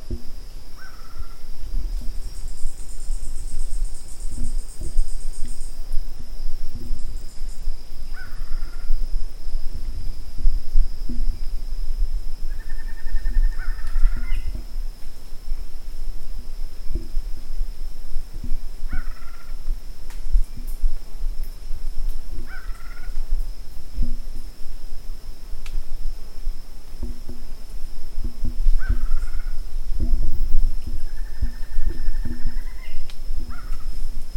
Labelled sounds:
Black-crowned Antshrike (Thamnophilus atrinucha)